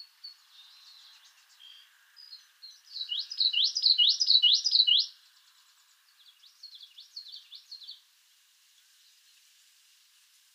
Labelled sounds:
Common Yellowthroat (Geothlypis trichas)
- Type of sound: song